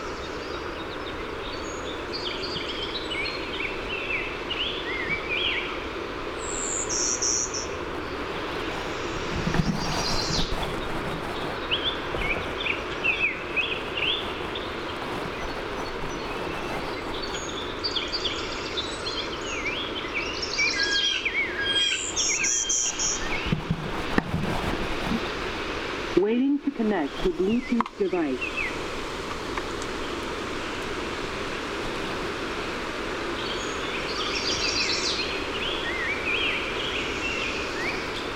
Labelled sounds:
Golden-winged Warbler (Vermivora chrysoptera)
- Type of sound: song